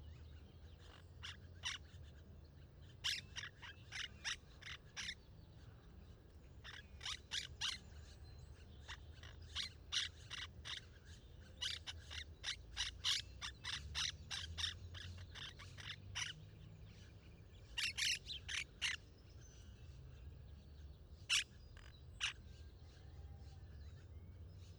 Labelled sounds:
Monk Parakeet (Myiopsitta monachus)
- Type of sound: call